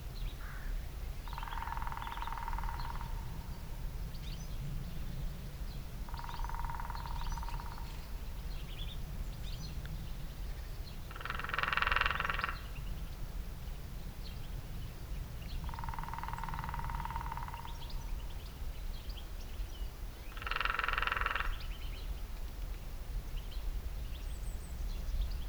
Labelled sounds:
Lesser Spotted Woodpecker (Dryobates minor)
- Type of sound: drumming